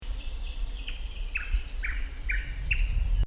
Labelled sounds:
Yellow-faced Honeyeater (Caligavis chrysops)
- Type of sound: song
- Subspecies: barroni
- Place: Kaban, QLD, Australia
- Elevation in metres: 950
- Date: 2011-12-06 8:00